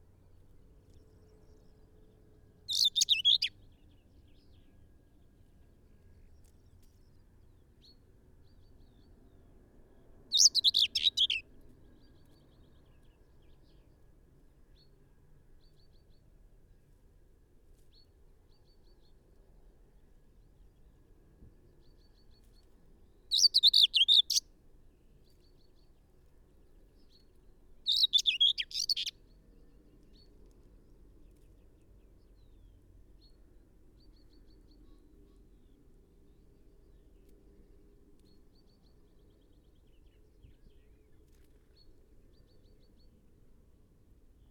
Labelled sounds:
Common Whitethroat (Curruca communis)
- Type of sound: song
- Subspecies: communis
- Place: Ryedale District, (near West Lutton), North Yorkshire, England, United Kingdom
- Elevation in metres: 100
- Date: 2019-04-23 06:32